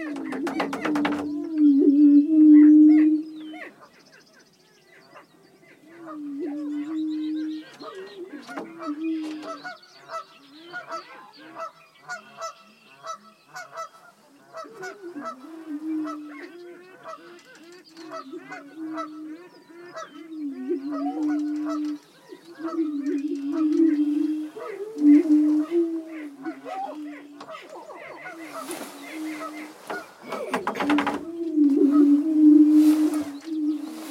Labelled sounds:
Greater Prairie Chicken (Tympanuchus cupido)
- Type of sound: song